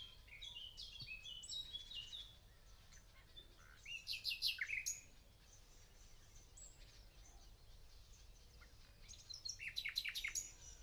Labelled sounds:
Common Nightingale (Luscinia megarhynchos)
- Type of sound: song